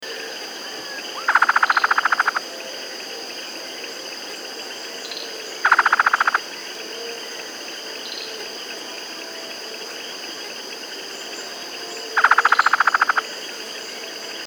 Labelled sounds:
Blue-crowned Trogon (Trogon curucui)
- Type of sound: song
- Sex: male
- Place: Passo do Lontra, Pantanal de Miranda, MS, Brazil
- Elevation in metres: 90
- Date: 2014-08-21 17:30